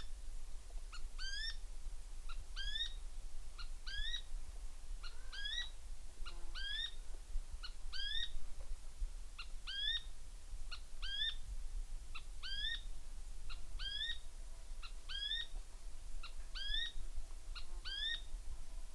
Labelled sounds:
Rufous Spinetail (Synallaxis unirufa)
- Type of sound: song